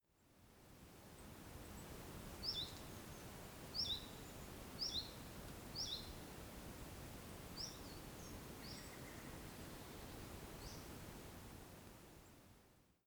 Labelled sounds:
Common Chiffchaff (Phylloscopus collybita)
- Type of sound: call, sweeoo call
- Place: Naturpark Stromberg-Heuchelberg, Baden-Württemberg, Germany
- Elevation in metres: 360
- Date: 2017-09-04 17:02